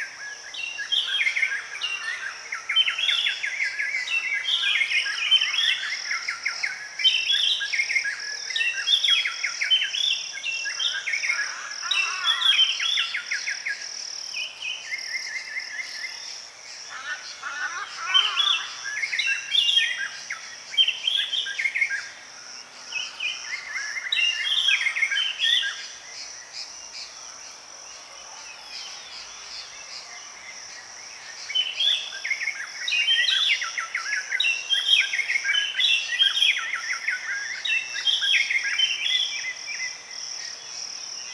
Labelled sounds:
Rüppell's Robin-Chat (Cossypha semirufa)